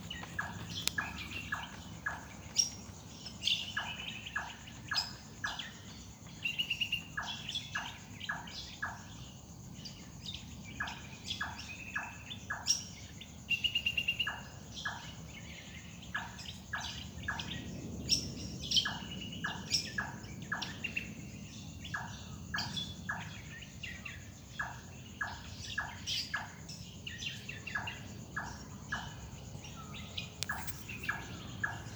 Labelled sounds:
Large-tailed Nightjar (Caprimulgus macrurus)
- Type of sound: call
- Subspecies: schlegelii
- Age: adult
- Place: Nightcliff, Darwin Municipality, Northern Territory, Australia
- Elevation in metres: 10
- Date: 2023-07-14 06:08